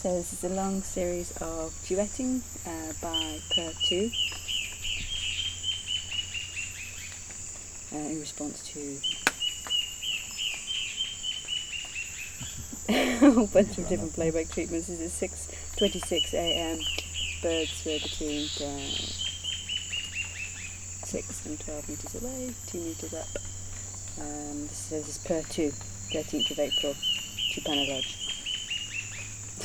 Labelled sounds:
Peruvian Warbling Antbird (Hypocnemis peruviana)
- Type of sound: song